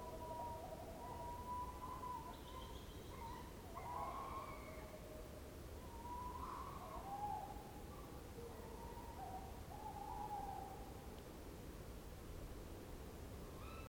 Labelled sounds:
Tawny Owl (Strix aluco)